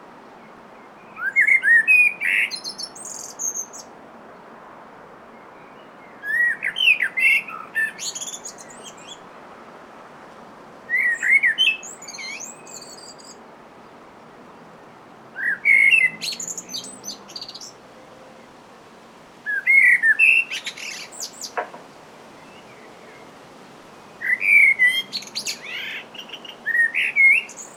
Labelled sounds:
Common Blackbird (Turdus merula)
- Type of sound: song